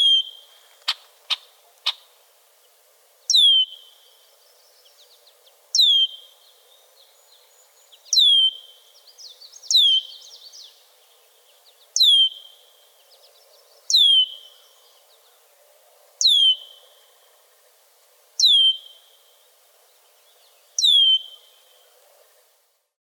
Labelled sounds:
Red-winged Blackbird (Agelaius phoeniceus)